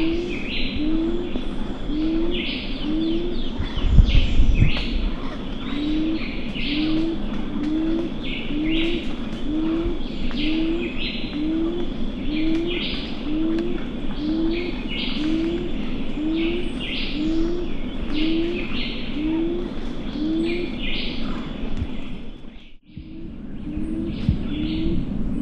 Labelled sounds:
White-fronted Quail-Dove (Geotrygon leucometopia)
- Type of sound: call